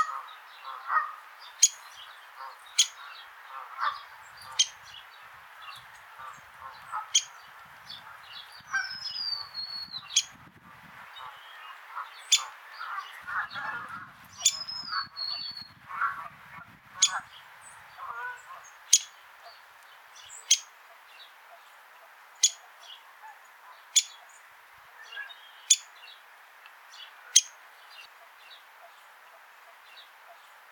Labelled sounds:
Downy Woodpecker (Dryobates pubescens)
- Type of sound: call